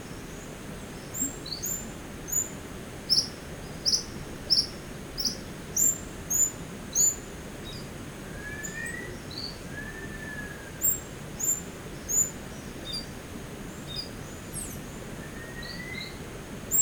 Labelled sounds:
Scaly-breasted Hummingbird (Phaeochroa cuvierii)
- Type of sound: song